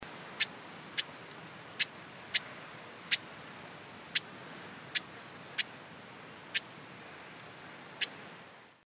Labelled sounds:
Hooded Visorbearer (Augastes lumachella)
- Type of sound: call
- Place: Morro do Pai Inácio, Chapada Diamantina, Bahia, Brazil
- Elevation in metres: 1150
- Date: 2001-11-20 15:48
- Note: On the summit of the mountain. Campo rupestre. Natural calls by a female perched on a bush about 20 cm above the ground